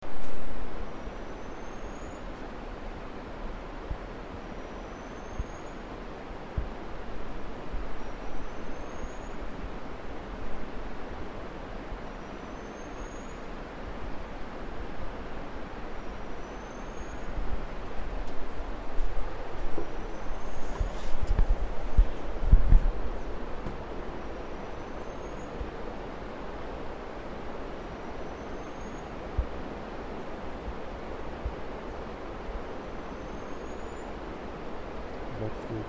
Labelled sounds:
Black-streaked Puffbird (Malacoptila fulvogularis)
- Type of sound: song
- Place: Bombuscaro, Zamora-Chinchipe, Ecuador
- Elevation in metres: 1000
- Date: 2006-10-19 10:30